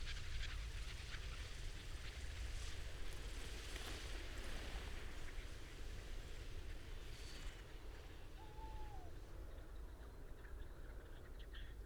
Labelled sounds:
Red-legged Partridge (Alectoris rufa)
- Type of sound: call, flight call
- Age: adult
- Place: Ryedale District (near West Lutton), North Yorkshire, England, United Kingdom
- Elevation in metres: 90
- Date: 2010-10-10 06:48
- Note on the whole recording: Red-legged partridge call ... dpa 4060s in parabolic to MixPre3 ... not edited ... background noise ... the number of birds 'laid down' ... along with pheasants ... in such a small area is ridiculous ... let alone the nation wide numbers